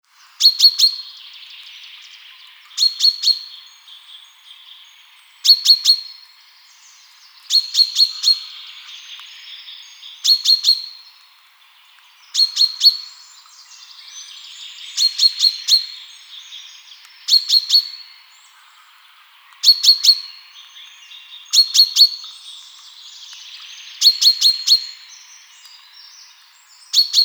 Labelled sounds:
Common Chaffinch (Fringilla coelebs)
- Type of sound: call
- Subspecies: coelebs
- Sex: male
- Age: adult
- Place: Gmina Augustów (near Augustów), Augustów County, Podlaskie Voivodeship, Poland
- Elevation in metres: 120
- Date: 2023-04-14 06:00